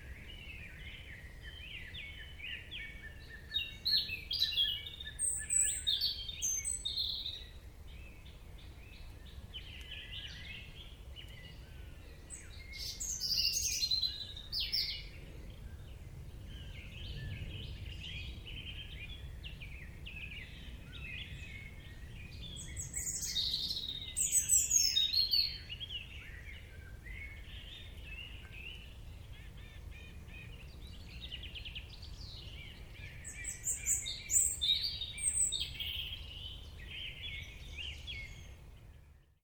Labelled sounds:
European Robin (Erithacus rubecula)
- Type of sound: song